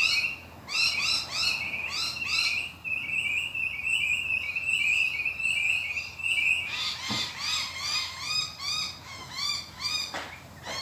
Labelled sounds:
Noisy Miner (Manorina melanocephala)
- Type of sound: alarm call